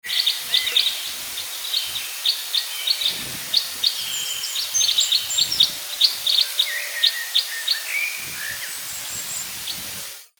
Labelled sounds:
Red Crossbill (Loxia curvirostra)
- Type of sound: flight call
- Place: Effingham Forest, Surrey, United Kingdom
- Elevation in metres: 180
- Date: 2009-07-11 10:15
- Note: calls of a flock of around 25. Using the Sound Approach's classification of European Common Crossbill types (some birds at least) show similarities with Type C 'Glip' Crossbill